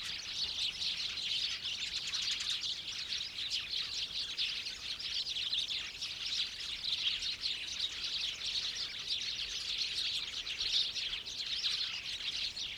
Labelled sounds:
Eurasian Tree Sparrow (Passer montanus)